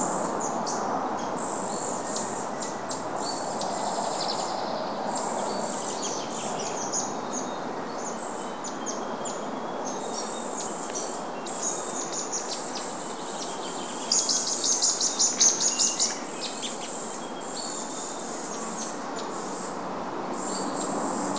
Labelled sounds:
Whitehead (Mohoua albicilla)
- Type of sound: call